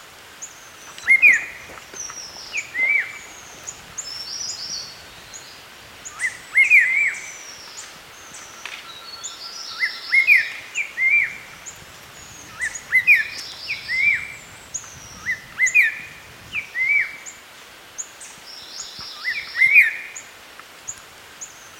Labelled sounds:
Black-headed Shrike-babbler (Pteruthius rufiventer)
- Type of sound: song
- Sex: male
- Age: adult
- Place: Sunderview, Eaglenest, Arunachal Pradesh, India
- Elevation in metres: 2400
- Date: 2017-06-03 05:45
- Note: Two males duetting high up in bare tree. Tall evergreen forest on ridge high above Bompu Camp